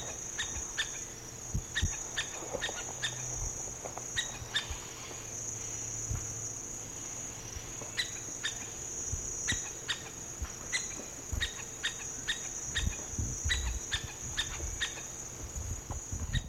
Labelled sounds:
Golden-cheeked Woodpecker (Melanerpes chrysogenys)
- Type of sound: call